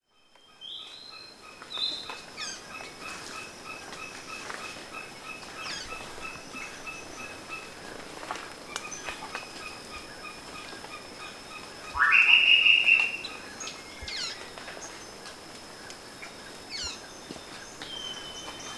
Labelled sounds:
Choco Tapaculo (Scytalopus chocoensis)
- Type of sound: song
- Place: Reserva Natural río Ñambí, Vereda el Barro, Altaquer, Barbacoas, Nariño., Colombia
- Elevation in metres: 1300
- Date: 2014-01-28 07:29
- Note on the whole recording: Distance: 6 m to mic. ID accurancy: 100%. Habitat: Understory of low montane rain forest. Code: NAMBI _1497. TASCAM DR 100 MKII with Sennheiser ME 66